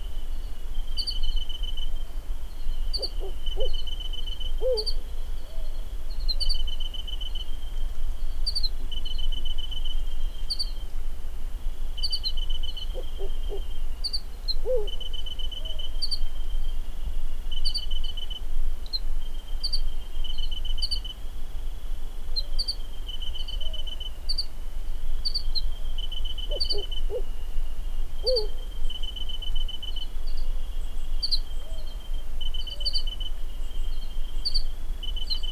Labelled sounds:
Rufous-banded Owl (Strix albitarsis)
- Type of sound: song